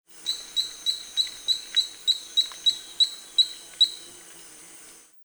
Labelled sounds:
Short-tailed Pygmy Tyrant (Myiornis ecaudatus)
- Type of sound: call
- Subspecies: ecaudatus
- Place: Cristalino Jungle Lodge, MT, Brazil
- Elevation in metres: 200
- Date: 2011-08-10 15:25